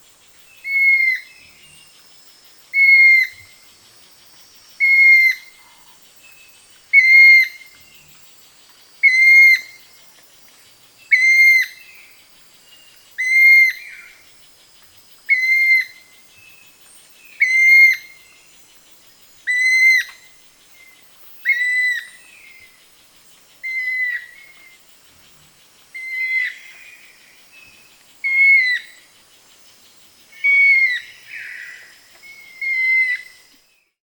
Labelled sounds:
Rufous-crowned Antpitta (Pittasoma rufopileatum)
- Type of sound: song